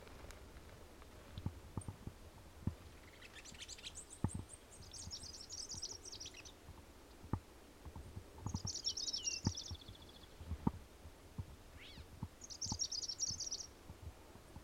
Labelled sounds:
Black-throated Flowerpiercer (Diglossa brunneiventris)
- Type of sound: song
- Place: Putre, XV Region, Chile
- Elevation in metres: 3500
- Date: 2016-11-29 07:00